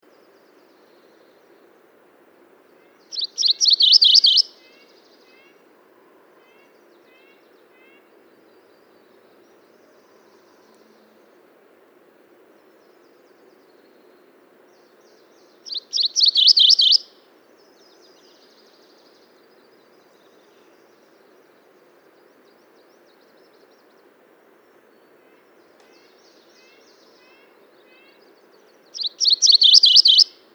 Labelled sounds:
MacGillivray's Warbler (Geothlypis tolmiei)
- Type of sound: song
- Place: east of Yuba Pass, Sierra County, California, United States
- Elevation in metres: 1700
- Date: 2017-06-15 07:35